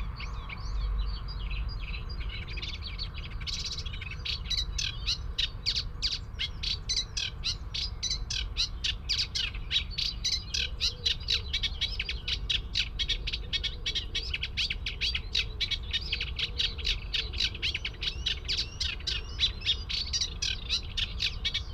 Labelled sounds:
Eurasian Reed Warbler (Acrocephalus scirpaceus)
- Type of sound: song